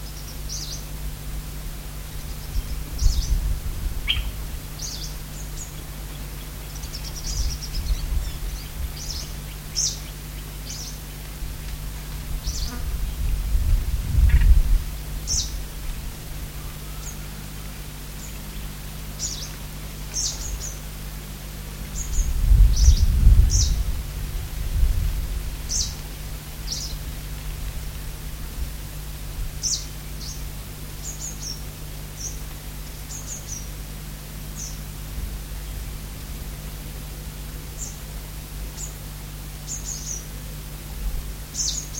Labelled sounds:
Yellow-throated Bulbul (Pycnonotus xantholaemus)
- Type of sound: call